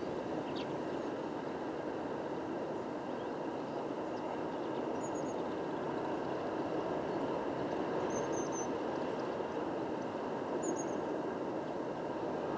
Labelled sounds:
Long-tailed Tit (Aegithalos caudatus)